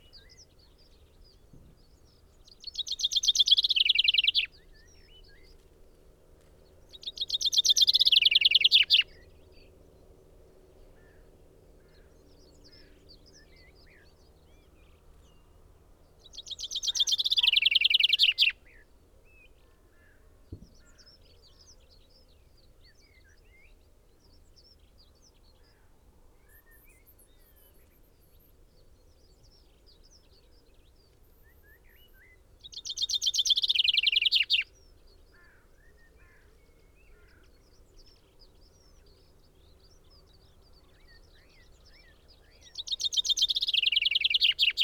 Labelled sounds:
Common Chaffinch (Fringilla coelebs)
- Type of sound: song
- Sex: male
- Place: Ryedale District (near Helperthorpe), North Yorkshire, England, United Kingdom
- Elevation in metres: 80
- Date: 2014-04-19 08:04